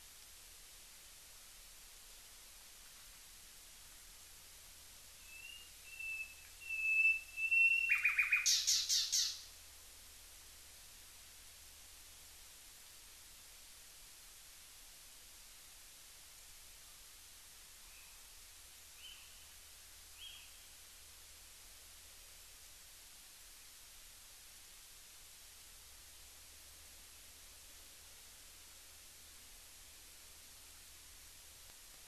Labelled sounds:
Common Nightingale (Luscinia megarhynchos)
- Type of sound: song